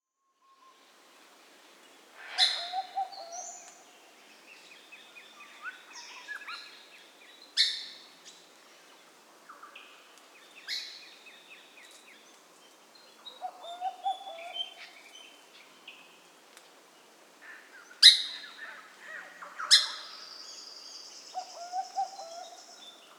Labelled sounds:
Rufous Shrikethrush (Colluricincla rufogaster)
- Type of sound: call
- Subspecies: griseata
- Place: Twin Bridges (near Rossville), Cook Shire, Queensland, Australia
- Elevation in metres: 200
- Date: 2018-09-05 08:30
- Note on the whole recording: Typical sharp single note calls